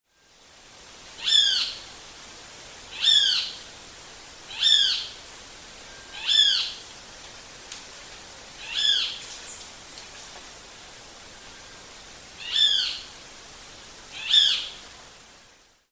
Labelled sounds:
Great Kiskadee (Pitangus sulphuratus)
- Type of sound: song
- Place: La Pedregoza, Puerto Carreño, Vichada, Colombia
- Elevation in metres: 60
- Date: 2013-01-07 07:00